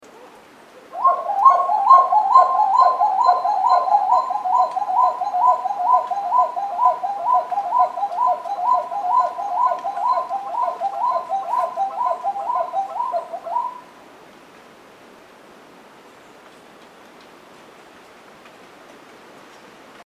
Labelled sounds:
Black-eared Wood Quail (Odontophorus melanotis)
- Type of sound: song
- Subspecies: melanotis
- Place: Cerro Jefe, Panama
- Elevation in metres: 900
- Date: 2016-12-20